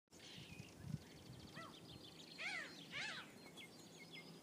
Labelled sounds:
Mediterranean Gull (Ichthyaetus melanocephalus)
- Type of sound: flight call
- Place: Rochester, Medway, England, United Kingdom
- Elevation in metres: 70
- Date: 2016-04-27 18:00